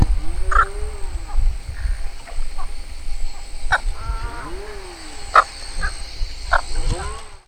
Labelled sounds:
Squacco Heron (Ardeola ralloides)
- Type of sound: call
- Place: Serres, Central Macedonia, Makedonia Thraki, Greece
- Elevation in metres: 30
- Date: 2017-07-10 08:30